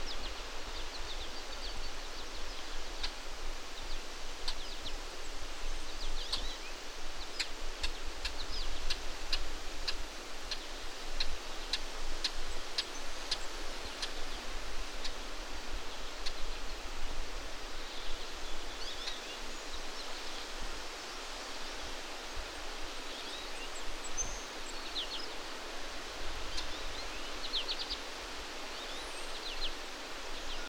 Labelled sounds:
Brewer's Blackbird (Euphagus cyanocephalus)